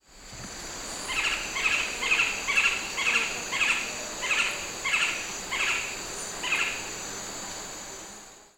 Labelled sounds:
Yellow-tufted Woodpecker (Melanerpes cruentatus)
- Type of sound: call
- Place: Arutam community, Ecuador
- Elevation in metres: 950
- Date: 2015-02-13 08:00